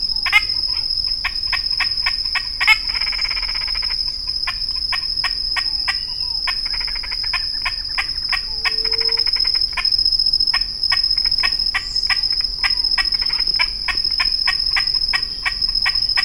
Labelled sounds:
Henna-capped Foliage-gleaner (Clibanornis rectirostris)
- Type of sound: song